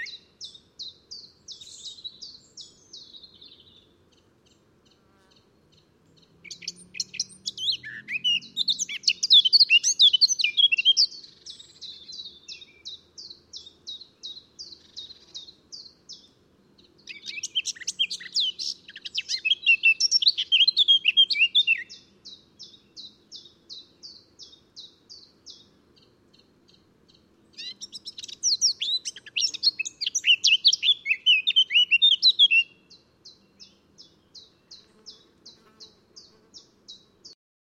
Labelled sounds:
Eurasian Blackcap (Sylvia atricapilla)
- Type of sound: song